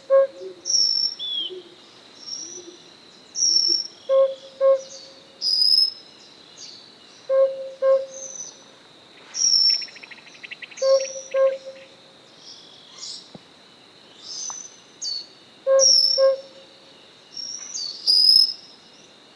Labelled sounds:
Sunda Cuckoo (Cuculus lepidus)
- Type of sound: song